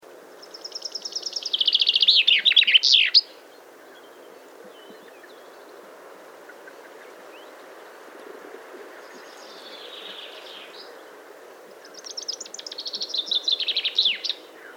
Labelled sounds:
Common Chaffinch (Fringilla coelebs)
- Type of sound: song
- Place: Coll d'Ares, Montsec, Catalunya, Spain
- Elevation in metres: 1200
- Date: 2011-04-20 8:40